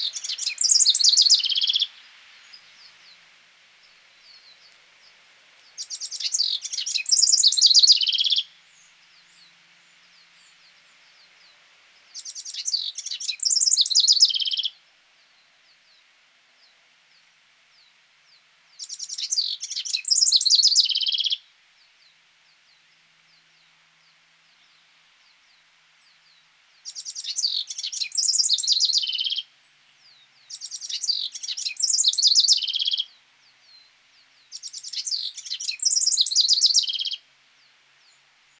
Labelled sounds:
House Wren (Troglodytes aedon)
- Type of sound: song